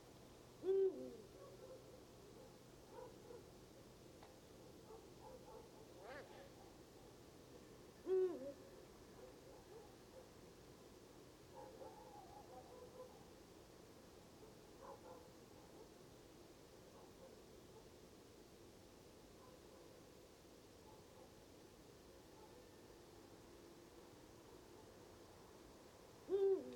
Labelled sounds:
Eurasian Eagle-Owl (Bubo bubo)